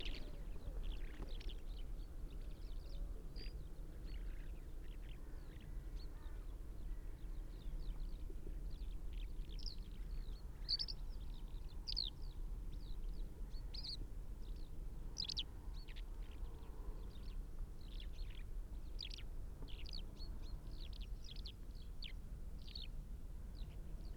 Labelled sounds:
Eurasian Skylark (Alauda arvensis)
- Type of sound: call
- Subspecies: arvensis
- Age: adult
- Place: Ryedale District (near West Lutton), North Yorkshire, England, United Kingdom
- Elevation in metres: 90
- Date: 2020-02-05 07:31
- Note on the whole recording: Skylark call ... parabolic ... not filtered ... background noise